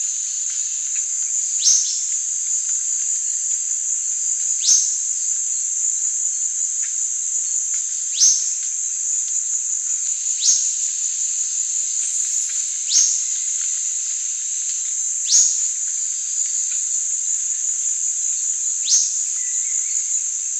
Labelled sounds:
Plain Xenops (Xenops minutus)
- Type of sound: call
- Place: Caño Colorado, Monagas 0 -, Venezuela
- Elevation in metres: 20
- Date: 1994-06-19